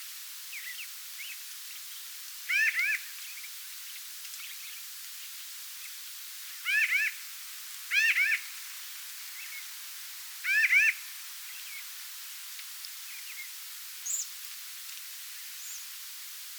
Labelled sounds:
Pinyon Jay (Gymnorhinus cyanocephalus)
- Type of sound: call